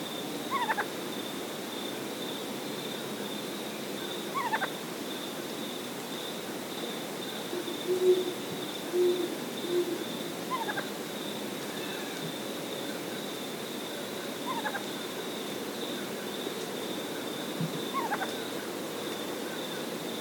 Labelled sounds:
Western Screech Owl (Megascops kennicottii)